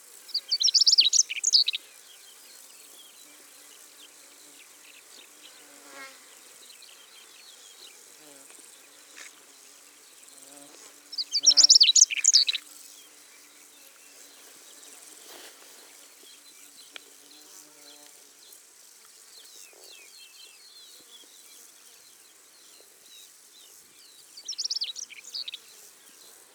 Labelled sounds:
Chestnut-eared Bunting (Emberiza fucata)
- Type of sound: song
- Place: Torma Lake, Buryatia, Russian Federation
- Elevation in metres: 550
- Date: 2019-06-24 10:30